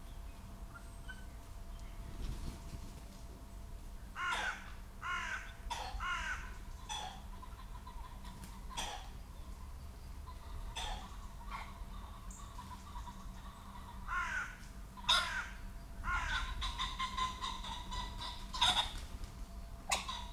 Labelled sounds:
Common Pheasant (Phasianus colchicus)